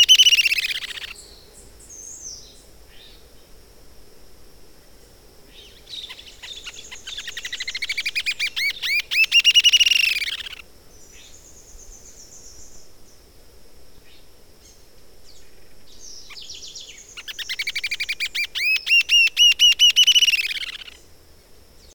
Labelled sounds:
Rufous-tailed Jacamar (Galbula ruficauda)
- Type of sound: song